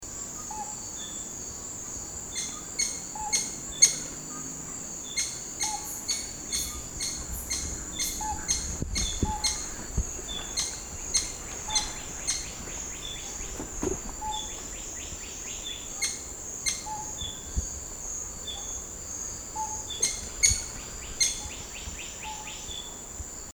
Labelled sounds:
Maroon Woodpecker (Blythipicus rubiginosus)
- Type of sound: call
- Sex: male
- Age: adult
- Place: Gomantong Caves, Kinabatangan, Sabah, Borneo, Malaysia
- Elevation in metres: 30
- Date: 2022-05-28 16:00